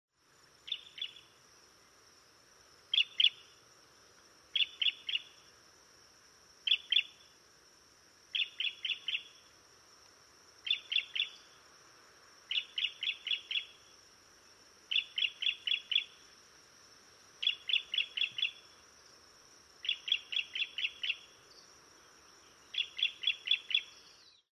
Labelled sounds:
Bar-throated Apalis (Apalis thoracica)
- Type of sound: song
- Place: Kurisa Moya, Tzaneen, Limpopo, South Africa
- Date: 2013-02-05 17:00